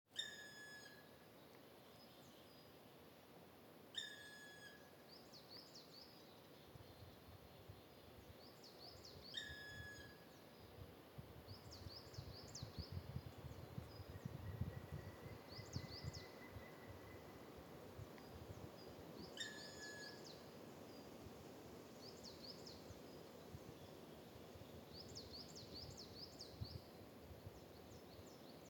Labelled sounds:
Black Woodpecker (Dryocopus martius)
- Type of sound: call, duet, song
- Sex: female, male
- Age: adult
- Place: Sila National Park, Province of Cosenza, Calabria, Italy
- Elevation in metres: 1600
- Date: 2023-03-16 14:04
- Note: sp./glc (m ad cal/f ad song)